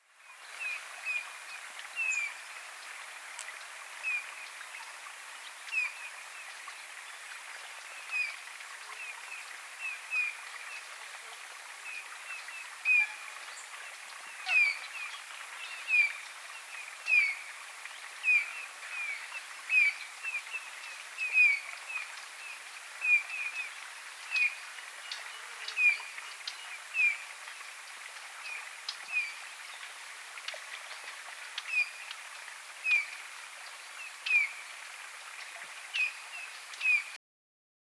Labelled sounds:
Eurasian Bullfinch (Pyrrhula pyrrhula)
- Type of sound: call
- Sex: female, male
- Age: adult, juvenile
- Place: beaver marsh behind Klingelbächel, near Thaining, Landsberg am Lech, Oberbayern, Bayern, Germany
- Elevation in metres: 650
- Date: 2022-08-09 08:17
- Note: an associated family of at least 5 Bullfinches with their social calls near the bushes where water flows in